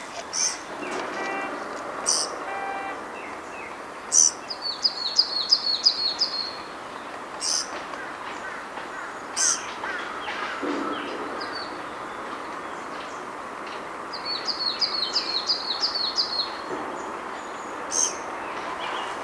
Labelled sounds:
Japanese Pygmy Woodpecker (Yungipicus kizuki)
- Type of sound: call
- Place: Wolpyeong-dong area, West Daejeon, South Korea
- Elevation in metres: 80
- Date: 2014-04-22 09:00